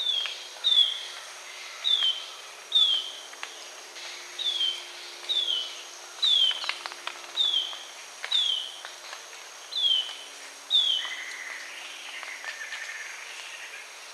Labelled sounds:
Alagoas Antwren (Myrmotherula snowi)
- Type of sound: song